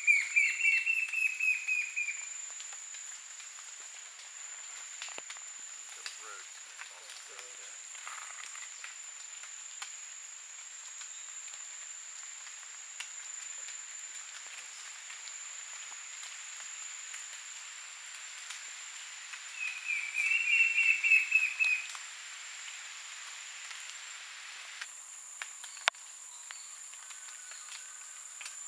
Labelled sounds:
Fringe-backed Fire-eye (Pyriglena atra)
- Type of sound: song